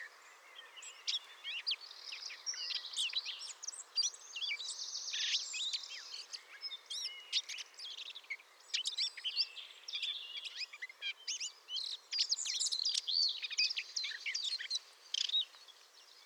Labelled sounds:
Eurasian Blackcap (Sylvia atricapilla)
- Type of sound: subsong
- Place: Moisson, Yvelines, Île-de-France, France
- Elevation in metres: 30
- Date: 2020-03-14 07:30